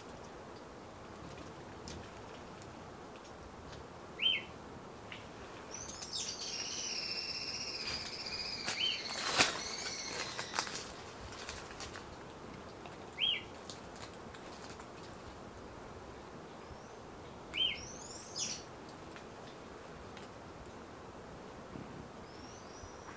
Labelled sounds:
White-crested Elaenia (Elaenia albiceps)
- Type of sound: call